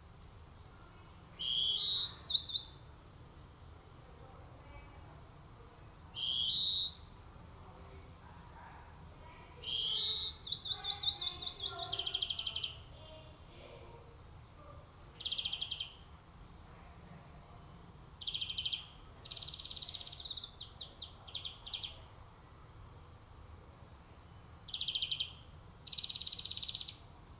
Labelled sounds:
European Greenfinch (Chloris chloris)
- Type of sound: song